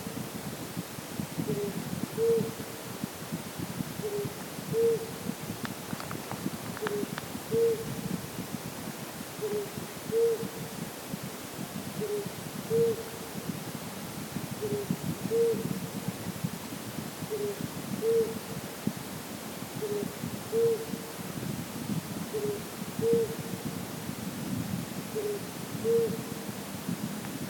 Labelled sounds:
Flammulated Owl (Psiloscops flammeolus)
- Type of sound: call